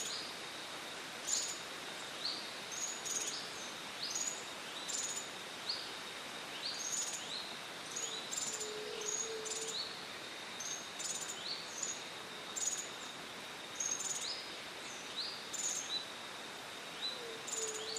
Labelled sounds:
Mottled Piculet (Picumnus nebulosus)
- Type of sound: song
- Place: Irani, Santa Catarina, Brazil
- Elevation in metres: 1000
- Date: 2014-01-19 08:00